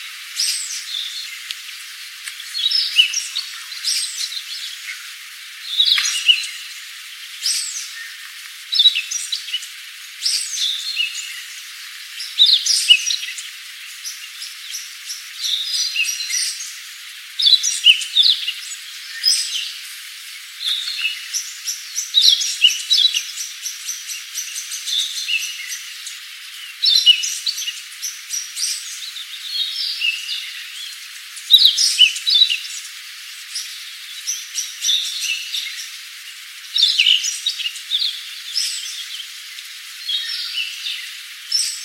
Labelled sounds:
Sulphur-bellied Flycatcher (Myiodynastes luteiventris)
- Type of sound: call
- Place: Arroyo Hondo, Km 260 on Carretera 16 west of Yécora, Sonora, Mexico
- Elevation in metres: 1700
- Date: 2015-08-15 07:00
- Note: Same recording as Orange-billed Nightingale-Thrush XC292317. Sycamore riparian drainage with dense understory vegetation surrounded by pine-oak woodland on slopes. Amplification, low and high pass filters used in Audacity